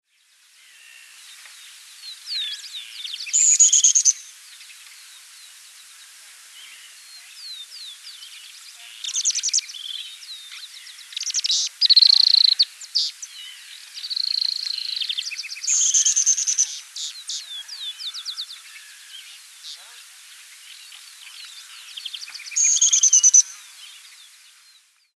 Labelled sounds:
Plain-mantled Tit-Spinetail (Leptasthenura aegithaloides)
- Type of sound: song
- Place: Laguna Verde, Tierra del Fuego, XII Region, Chile
- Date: 2005-11-15